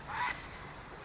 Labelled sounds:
Grey Heron (Ardea cinerea)
- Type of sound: flight call
- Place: Genneper Parken, Eindhoven, Noord-Brabant, Netherlands
- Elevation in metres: 20
- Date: 2021-09-22 12:39